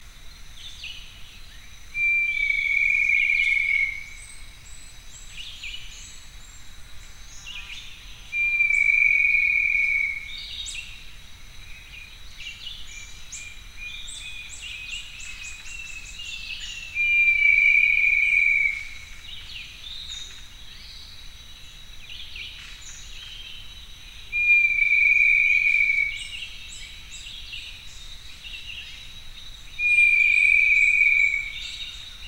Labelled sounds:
Little Tinamou (Crypturellus soui)
- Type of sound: song
- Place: Crasto forest, Sergipe, Brazil
- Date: 2004-02-03 08:30
- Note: ID certainty 100%. (Archiv. tape 306 side A track 21 seq. A)